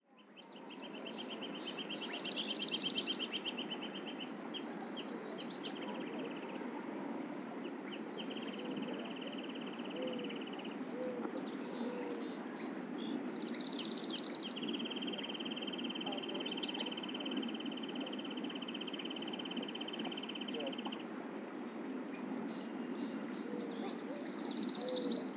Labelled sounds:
Northern Parula (Setophaga americana)
- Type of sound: song
- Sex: male
- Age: adult
- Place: Los Osos, Montana de Oro Campground, San Luis Obispo County, California, United States
- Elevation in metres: 20
- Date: 2022-05-22 7:01
- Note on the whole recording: Field marks seen: broken eye ring, yellow throat and chest, yellow lower mandible, dull yellow (green) mantle, 2 white wing bars, blue gray head, wings and back. Buzzy end note indicates west of Mississippi variety of NOPA. (Sennheiser ME62 omni mic, 24 inch Roché parabola, Marantz PMD 661)